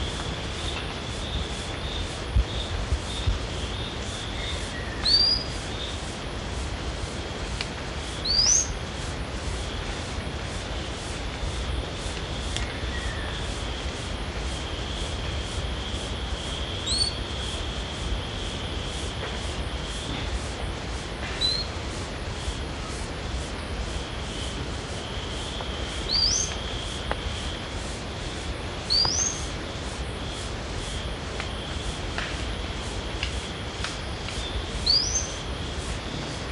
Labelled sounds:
Blue-rumped Manakin (Lepidothrix isidorei)
- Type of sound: call